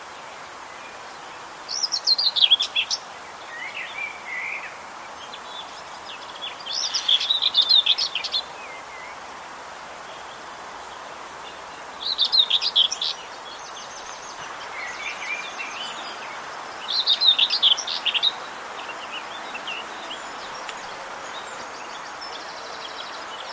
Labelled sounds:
Common Whitethroat (Sylvia communis)
- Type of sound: song & scold calls